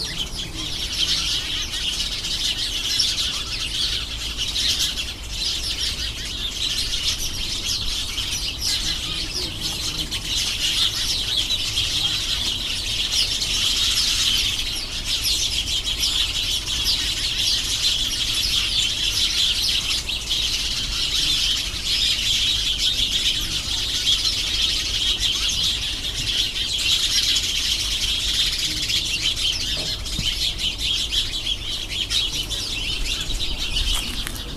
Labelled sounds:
House Sparrow (Passer domesticus)
- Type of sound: call
- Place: Wetland (near Asten), Asten, Noord-Brabant, Netherlands
- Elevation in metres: 30
- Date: 2021-08-19 19:25